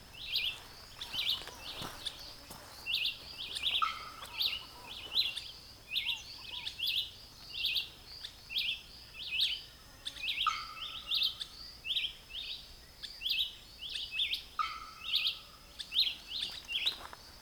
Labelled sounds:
Chivi Vireo (Vireo chivi)
- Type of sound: song
- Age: adult
- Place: Porto Franco, Maranhão Ecopousada Brasil, Brazil
- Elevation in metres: 280
- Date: 2022-12-01 5:29
- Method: in the hand